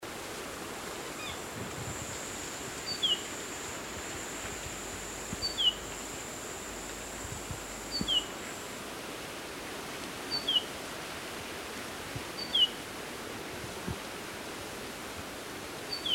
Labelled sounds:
Chestnut-breasted Chlorophonia (Chlorophonia pyrrhophrys)
- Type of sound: song
- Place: Pichincha: Tandayapa ridge 3 km SSW Tandayapa, Ecuador
- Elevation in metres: 2250
- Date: 2004-09-02 11:12
- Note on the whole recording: Immature male. Humid forest